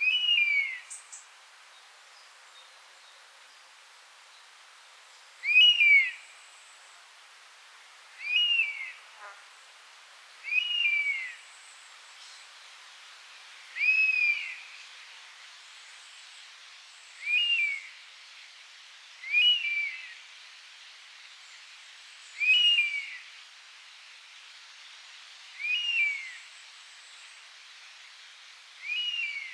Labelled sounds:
European Honey Buzzard (Pernis apivorus)
- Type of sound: flight call